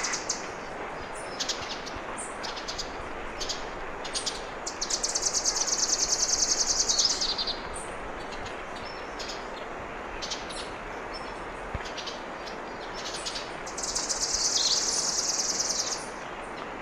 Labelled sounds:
Golden-hooded Tanager (Stilpnia larvata)